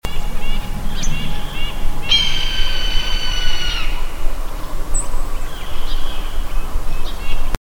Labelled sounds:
Red-tailed Hawk (Buteo jamaicensis)
- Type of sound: call
- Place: Rocky Point Bird Observatory, Metchosin, Vancouver Island, BC, Canada
- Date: 2012-09-03 08:09